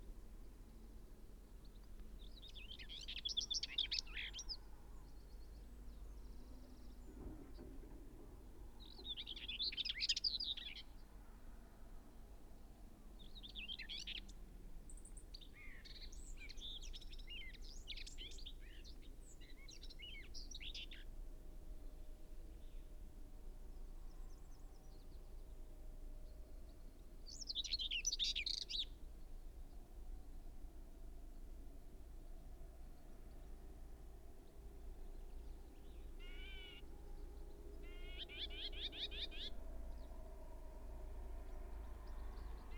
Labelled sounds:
Common Whitethroat (Curruca communis)
- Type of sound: call, song
- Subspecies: communis
- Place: Ryedale District, (near Helperthorpe), North Yorkshire, England, United Kingdom
- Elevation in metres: 80